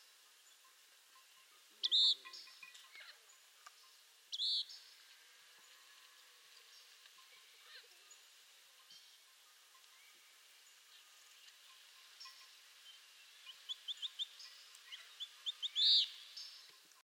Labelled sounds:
Western Wood Pewee (Contopus sordidulus)
- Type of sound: call